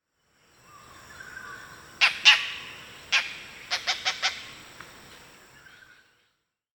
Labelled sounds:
Oriental Dollarbird (Eurystomus orientalis)
- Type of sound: call
- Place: Koah, Queensland, Australia
- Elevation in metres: 420
- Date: 2013-11-05 08:30